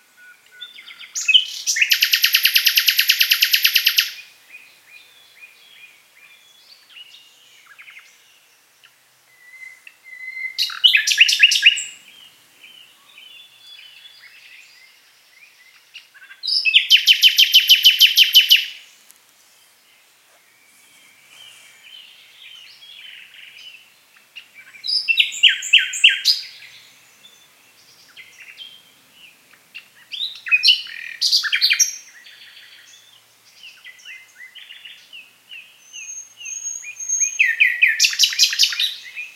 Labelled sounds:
Common Nightingale (Luscinia megarhynchos)
- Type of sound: song